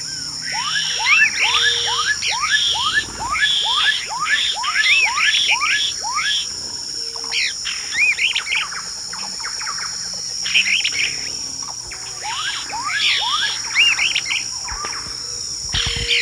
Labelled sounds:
Large Elaenia (Elaenia spectabilis)
- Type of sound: song